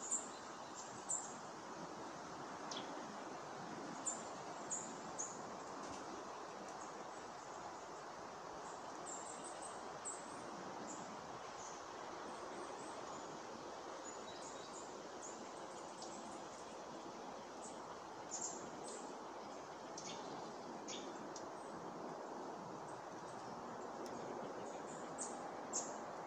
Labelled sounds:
Eurasian Nuthatch (Sitta europaea)
- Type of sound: call